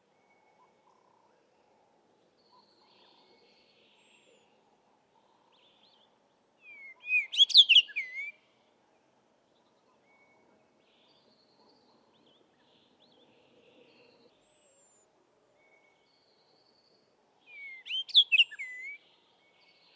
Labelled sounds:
Cape Rock Thrush (Monticola rupestris)
- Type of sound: song